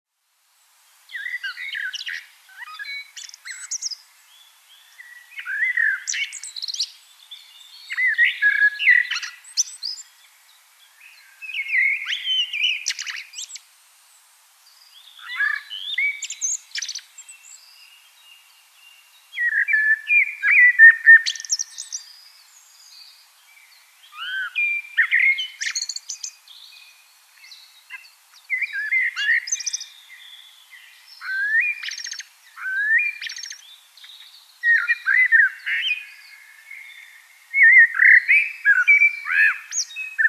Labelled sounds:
Common Blackbird (Turdus merula)
- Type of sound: song
- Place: Madonas novads, Vidzeme, Latvia
- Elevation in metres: 100
- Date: 2017-04-28 10:30